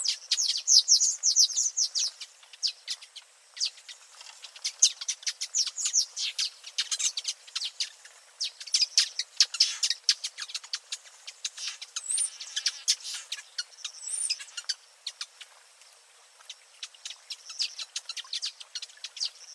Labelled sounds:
Black-headed Weaver (Ploceus melanocephalus)